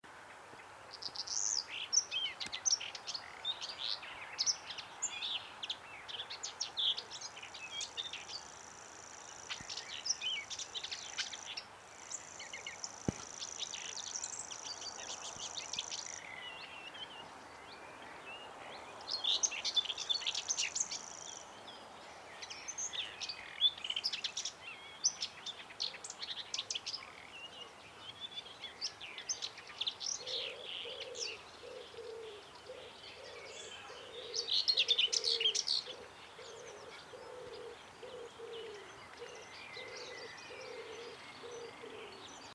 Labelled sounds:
Common Whitethroat (Curruca communis)
- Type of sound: song
- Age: adult
- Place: Rheinaue Worringen, Germany
- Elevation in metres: 40
- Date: 2021-06-13 10:03